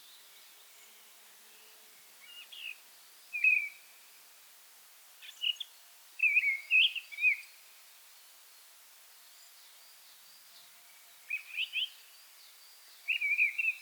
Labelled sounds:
Mistle Thrush (Turdus viscivorus)
- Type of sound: song